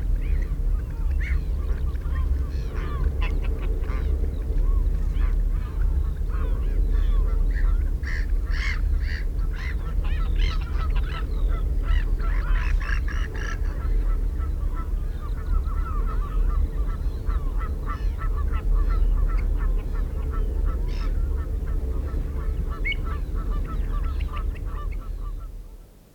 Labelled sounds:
Pied Avocet (Recurvirostra avosetta)
- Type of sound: call